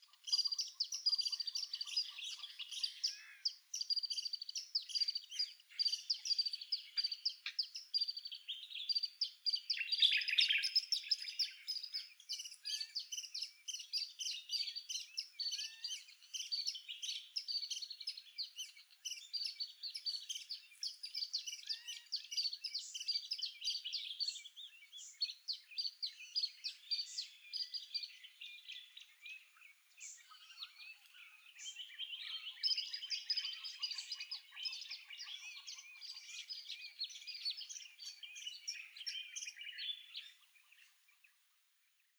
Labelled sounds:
Malachite Kingfisher (Corythornis cristatus)
- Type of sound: call, song
- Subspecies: galeritus
- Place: Le Firdou, Kolda, Casamance, Senegal
- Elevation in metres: 10
- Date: 2017-05-19 07:15